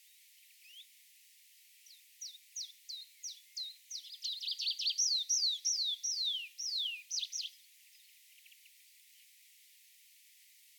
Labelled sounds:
Tree Pipit (Anthus trivialis)